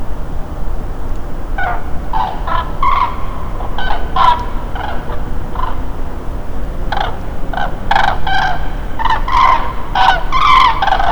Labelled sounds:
Common Crane (Grus grus)
- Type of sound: nocturnal flight call
- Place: Arrondissement de Tulle (near Tulle), Corrèze, Nouvelle-Aquitaine, France
- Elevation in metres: 320
- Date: 2024-02-19 23:09
- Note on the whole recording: Vol de grues nocturne, le passage sur l'enregistreur dure un peu plus de 4 mn